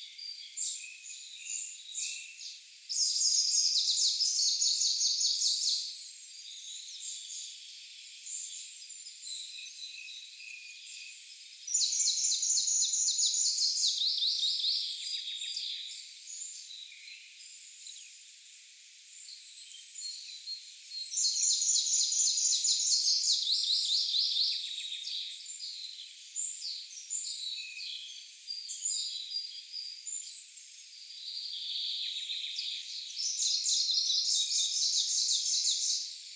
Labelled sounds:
Greenish Warbler (Phylloscopus trochiloides)
- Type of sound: song